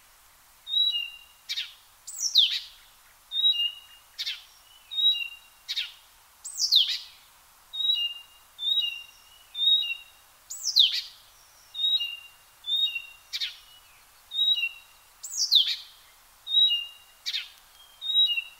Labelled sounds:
Blyth's Reed Warbler (Acrocephalus dumetorum)